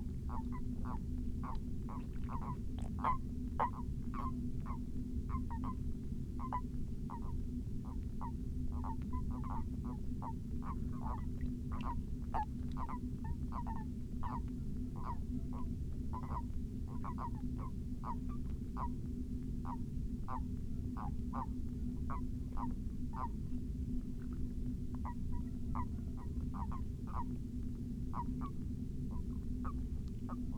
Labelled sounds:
Common Toad (Bufo bufo)
- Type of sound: advertisement call